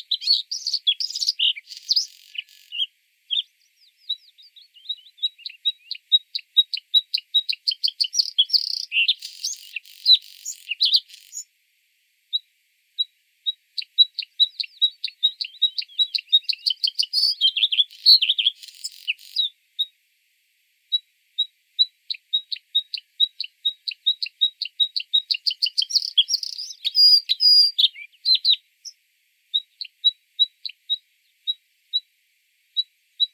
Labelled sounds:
Bluethroat (Luscinia svecica)
- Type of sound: song